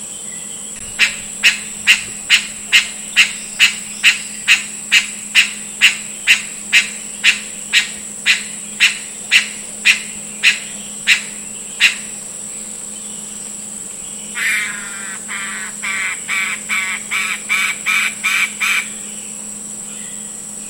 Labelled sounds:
Black-and-red Broadbill (Cymbirhynchus macrorhynchos)
- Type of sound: call, song
- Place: Borneo Rainforest Lodge, Danum Valley, Sabah, Borneo, Malaysia
- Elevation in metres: 170
- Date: 2015-09-01 09:00